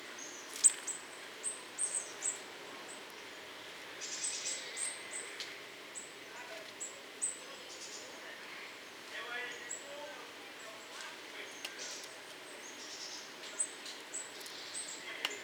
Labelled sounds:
Eurasian Blue Tit (Cyanistes caeruleus)
- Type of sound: flight call
- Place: Place du Théâtre - Marche Saint-Romain (near Sèvres), Hauts-de-Seine, Île-de-France, France
- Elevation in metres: 50
- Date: 2019-07-27 07:00